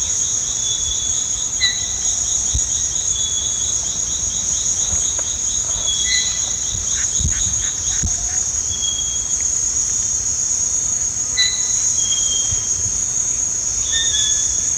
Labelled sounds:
Black-headed Parrot (Pionites melanocephalus)
- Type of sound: duet